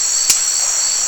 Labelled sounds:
Sulphur-rumped Myiobius (Myiobius sulphureipygius)
- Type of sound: call
- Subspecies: sulphureipygius
- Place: Cana Camp, Darien, Panama
- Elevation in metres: 560
- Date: 2000-12-27
- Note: Single